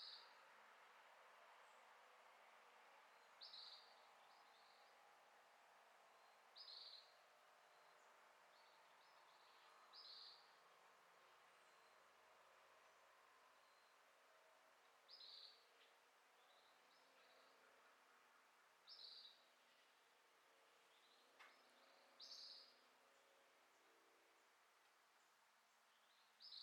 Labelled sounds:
Tropical Kingbird (Tyrannus melancholicus)
- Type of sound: Dawn song